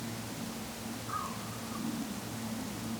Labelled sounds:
Eurasian Bittern (Botaurus stellaris)
- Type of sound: nocturnal flight call
- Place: Chassey, Côte-d'Or, Bourgogne-Franche-Comté, France
- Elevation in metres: 320
- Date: 2021-11-10 00:25